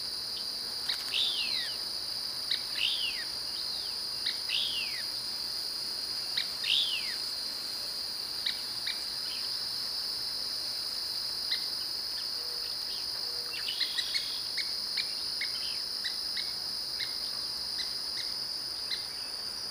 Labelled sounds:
Couch's Kingbird (Tyrannus couchii)
- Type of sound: song